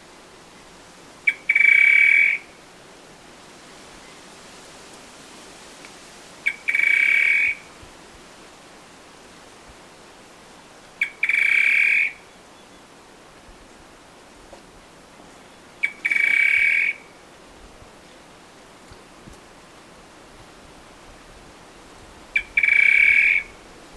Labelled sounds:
Chachapoya Antpitta (Grallaria gravesi)
- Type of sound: song